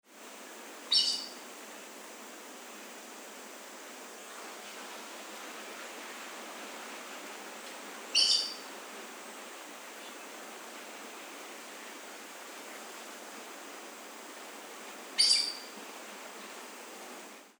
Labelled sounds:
Stripe-billed Aracari (Pteroglossus sanguineus)
- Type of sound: call
- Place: El Valle, Chocó department, Colombia
- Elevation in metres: 30
- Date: 2017-01-30 08:57